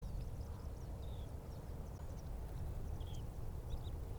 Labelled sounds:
Dunlin (Calidris alpina)
- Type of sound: flight call
- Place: Novocheboksarsk, gorod Novocheboksarsk, Chuvashia, Russian Federation
- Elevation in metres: 60
- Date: 2013-09-04 09:30